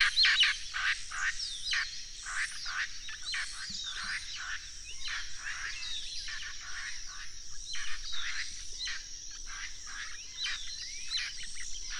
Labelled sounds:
Red-lored Amazon (Amazona autumnalis)
- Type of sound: call
- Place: Matías Romero Avendaño, Oaxaca, Mexico
- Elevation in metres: 50
- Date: 2013-07-18 10:00
- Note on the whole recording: Tascam DR05 et Parabole Telinga mono - Amplified 6 with Audacity. Mexico, Rancho Quatro Hermanos le 18 juillet 2013. Avec Manuel Grosselet